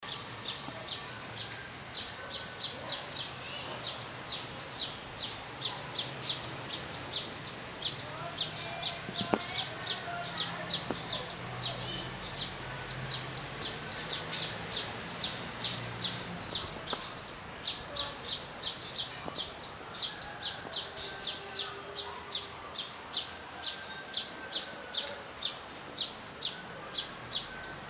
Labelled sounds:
American Yellow Warbler (Setophaga aestiva)
- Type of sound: call
- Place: Monjarás, Marcovia, Choluteca, Honduras
- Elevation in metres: 10
- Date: 2013-10-04 16:30